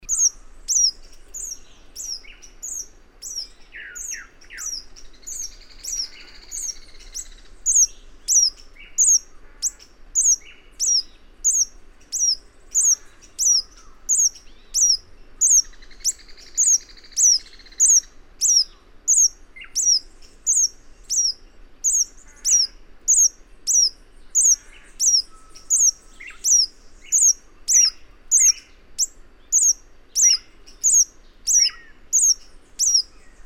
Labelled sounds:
Scale-throated Hermit (Phaethornis eurynome)
- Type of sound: song
- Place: Parque Estadual Intervales. Barra Grande, Brazil
- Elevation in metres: 800
- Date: 2003-10-30 09:41
- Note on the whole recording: montane forest - natural song of bird perched in understorey, c.1,5 m above ground